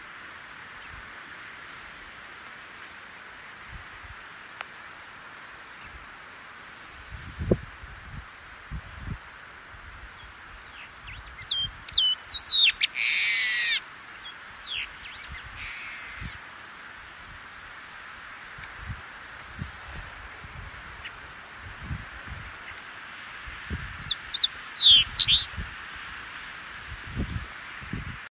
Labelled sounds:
Long-tailed Meadowlark (Leistes loyca)
- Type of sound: song